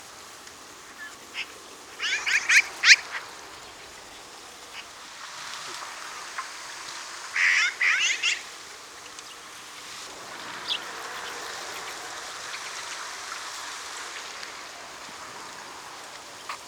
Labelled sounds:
Azure-winged Magpie (Cyanopica cyanus)
- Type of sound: flight call
- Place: Ulaanbaatar, Khan-Uul, Ulaanbaatar, Mongolia
- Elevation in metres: 1300
- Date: 2022-09-10 12:00